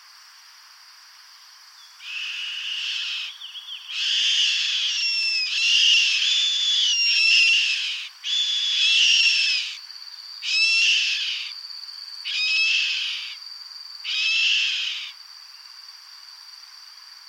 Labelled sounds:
Grey-backed Hawk (Pseudastur occidentalis)
- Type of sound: call
- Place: El Oro: upper Buenaventura reserve, Ecuador
- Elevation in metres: 900
- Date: 2015-07-07 09:30